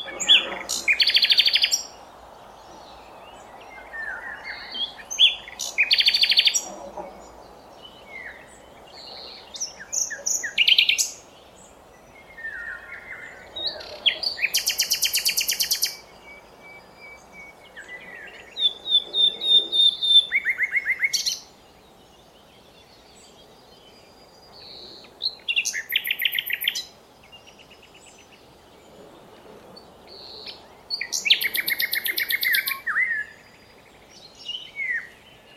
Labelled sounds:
Common Nightingale (Luscinia megarhynchos)
- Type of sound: song